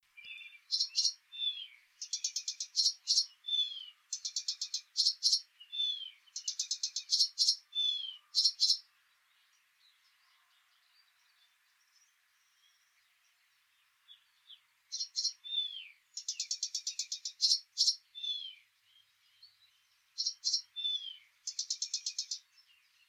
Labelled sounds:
Blyth's Reed Warbler (Acrocephalus dumetorum)
- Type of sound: song
- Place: Lublin Governorate (near Lublin), Lublin, lubelskie, Poland
- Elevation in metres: 200
- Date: 2019-05-27 05:00